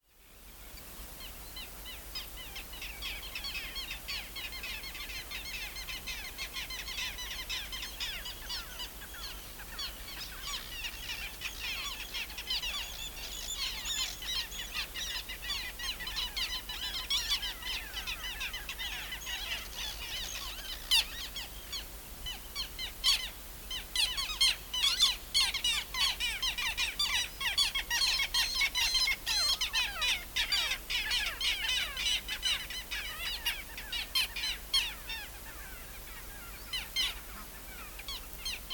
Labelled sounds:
Little Gull (Hydrocoloeus minutus)
- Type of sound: call, flight call
- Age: adult, uncertain
- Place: Robertsfors Ö, Robertsfors Municipality, Västerbottens län, Sweden
- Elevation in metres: 0
- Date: 2021-07-05 23:00
- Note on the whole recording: Passive recording with Audiomoth 1.0, a small flock of eight adults observed in general aresa that evening